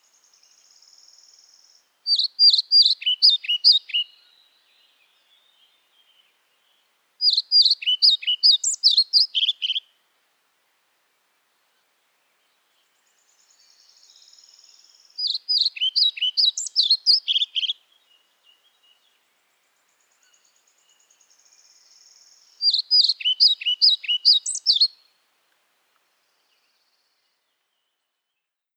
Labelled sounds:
European Pied Flycatcher (Ficedula hypoleuca)
- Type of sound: song